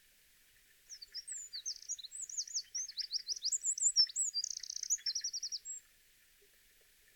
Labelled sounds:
Eurasian Wren (Troglodytes troglodytes)
- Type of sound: song
- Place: Oviedo, Asturias, Principado de Asturias, Spain
- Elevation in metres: 400
- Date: 2020-01-09 12:00